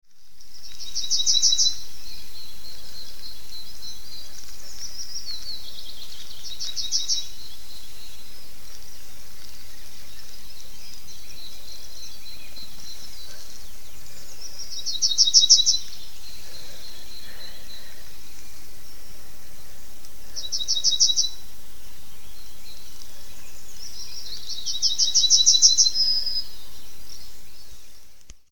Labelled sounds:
Yellowhammer (Emberiza citrinella)
- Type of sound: song
- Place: Ruotila, Kouvola, Kymenlaakso, Finland
- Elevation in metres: 40
- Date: 2013-06-08 06:13